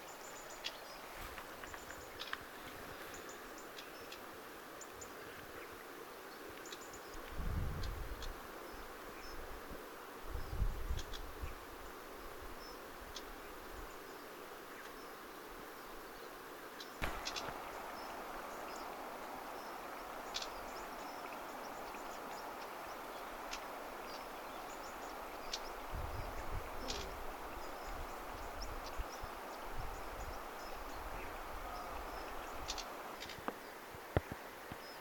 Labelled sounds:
Eurasian Reed Warbler (Acrocephalus scirpaceus)
- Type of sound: call